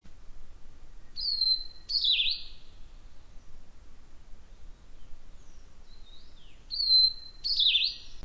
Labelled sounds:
Steere's Liocichla (Liocichla steerii)
- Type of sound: song
- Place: Tai'an Township, Miaoli County, Taiwan Province, Taiwan
- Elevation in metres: 1300
- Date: 2018-03-28 08:00